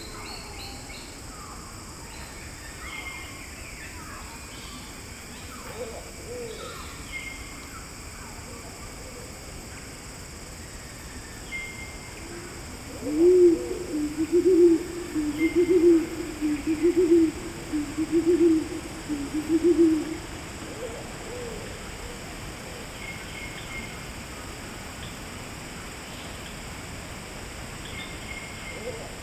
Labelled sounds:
Zoe's Imperial Pigeon (Ducula zoeae)
- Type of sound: song